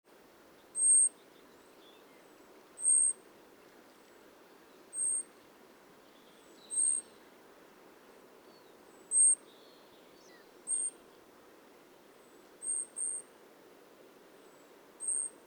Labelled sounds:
Goldcrest (Regulus regulus)
- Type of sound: alarm call, song, alarm call and song
- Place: Tivedens National Park, Västergötland, Sweden
- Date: 2011-04-22 09:24